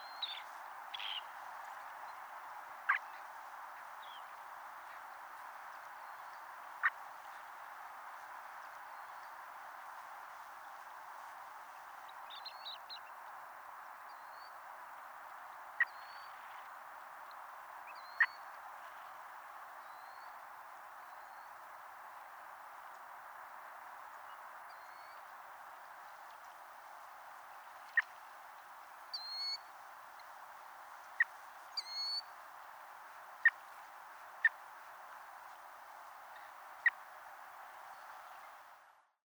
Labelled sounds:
Red Knot (Calidris canutus)
- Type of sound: call